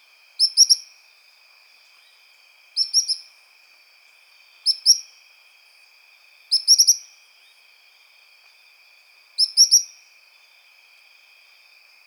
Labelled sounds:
Tropical Kingbird (Tyrannus melancholicus)